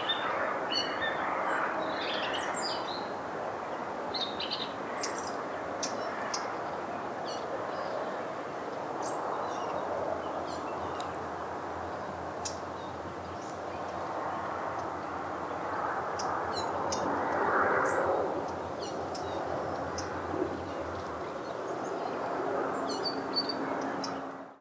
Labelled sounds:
Song Thrush (Turdus philomelos)
- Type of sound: song